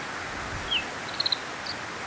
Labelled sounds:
Lapland Longspur (Calcarius lapponicus)
- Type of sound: flight call
- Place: Castricum, Castricum, Noord-Holland, Netherlands
- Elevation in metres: 0
- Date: 2020-10-02 08:00